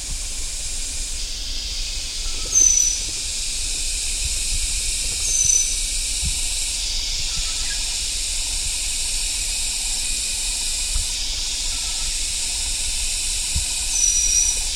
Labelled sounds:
Blue Whistling Thrush (Myophonus caeruleus)
- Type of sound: call